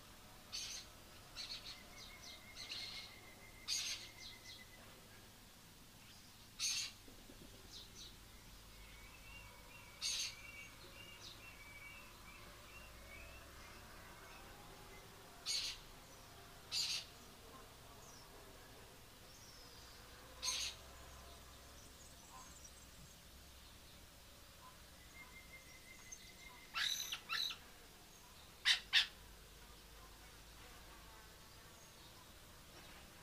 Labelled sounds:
Lesser Kestrel (Falco naumanni)